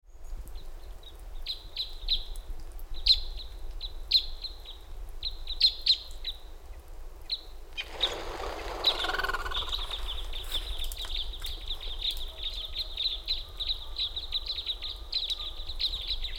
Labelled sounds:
Red Crossbill (Loxia curvirostra)
- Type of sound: alarm call, flight call
- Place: Gmina Lipowiec Kościelny, Mława County, Masovian Voivodeship, Poland
- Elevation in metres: 150
- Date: 2017-01-21 08:00
- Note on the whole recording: Flock feeding in pine-larch forest. In 0:07.5 alarm call, reaction to the Northern Goshawk attack